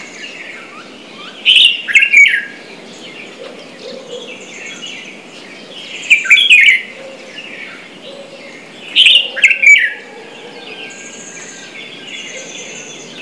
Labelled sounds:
Red-whiskered Bulbul (Pycnonotus jocosus)
- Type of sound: song